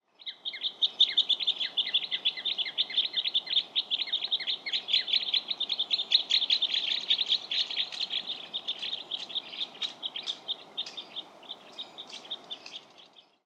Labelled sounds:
Red Crossbill (Loxia curvirostra)
- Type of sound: flight call
- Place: Bäcksjön, Umeå, Västerbottens län, Sweden
- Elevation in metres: 70
- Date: 2024-01-30 08:30
- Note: SNR 42dB (ISO/ITU), Call type n4/C